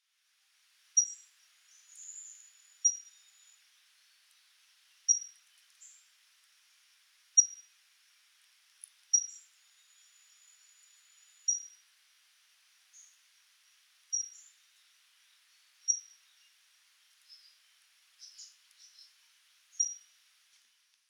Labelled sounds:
Pale-legged Leaf Warbler (Phylloscopus tenellipes)
- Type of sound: call
- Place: Tad Fane, Paksong KM38, Champasak, Laos
- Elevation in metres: 950
- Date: 2022-01-29 17:30